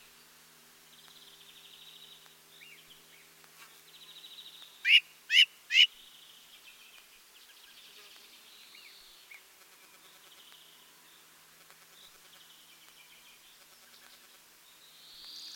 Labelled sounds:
Ring Ouzel (Turdus torquatus)
- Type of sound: song